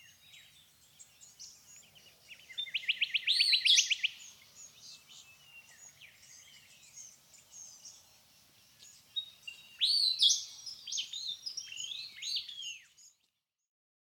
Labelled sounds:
Eastern Bristlebird (Dasyornis brachypterus)